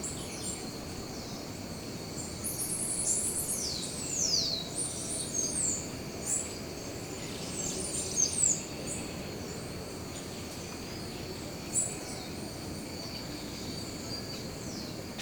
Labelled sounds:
Bananaquit (Coereba flaveola)
- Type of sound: song